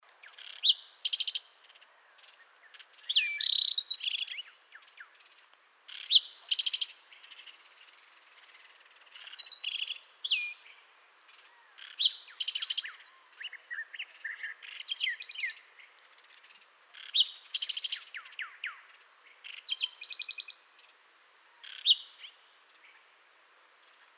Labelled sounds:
Black-throated Sparrow (Amphispiza bilineata)
- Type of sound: song
- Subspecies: deserticola
- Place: Portal, Arizona, United States
- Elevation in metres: 1400
- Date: 2015-05-01 19:11